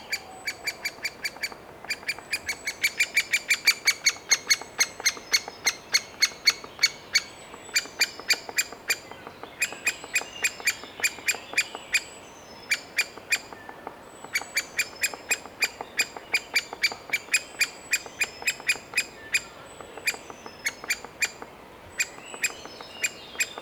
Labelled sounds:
Great Spotted Woodpecker (Dendrocopos major)